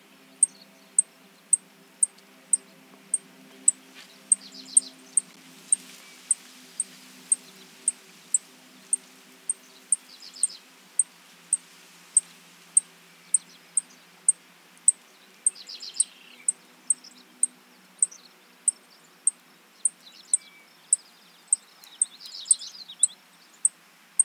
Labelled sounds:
Henslow's Sparrow (Centronyx henslowii)
- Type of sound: alarm call